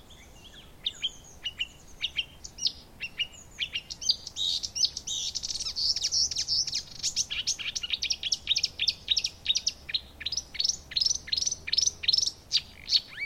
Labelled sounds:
Marsh Warbler (Acrocephalus palustris)